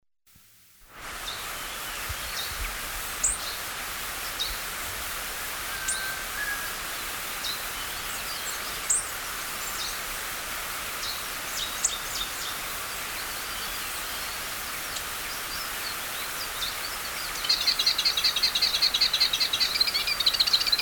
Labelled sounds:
Scarlet-bellied Mountain Tanager (Anisognathus igniventris)
- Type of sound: call, song
- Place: Colombia Reserva Iguaque (SFF), Villa de Leyva, Boyaca, Colombia
- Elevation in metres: 2850
- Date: 2002-06-26 06:30